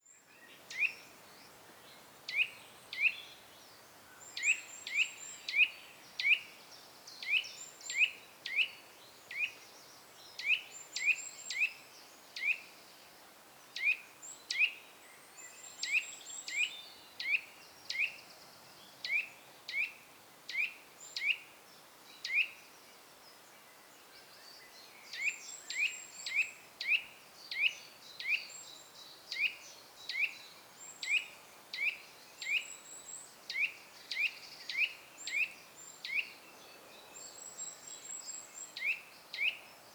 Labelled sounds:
Eurasian Nuthatch (Sitta europaea)
- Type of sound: song
- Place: Fridefont, Cantal, Auvergne Rhône-Alpes, France
- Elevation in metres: 800
- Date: 2016-04-10 09:55